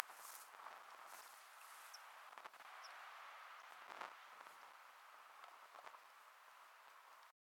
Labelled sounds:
Pine Bunting (Emberiza leucocephalos)
- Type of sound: call
- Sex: female
- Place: Unst, Shetland Islands, Scotland, United Kingdom
- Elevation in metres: 10
- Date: 2020-10-20 12:18
- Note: 1cy/female